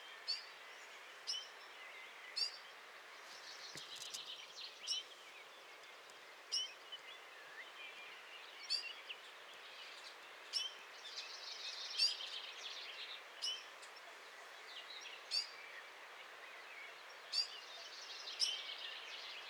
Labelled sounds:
Citril Finch (Carduelis citrinella)
- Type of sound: alarm call, call
- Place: Le Reposoir, Haute-Savoie, Auvergne-Rhône-Alpes, France
- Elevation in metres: 1800
- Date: 2020-06-06 17:00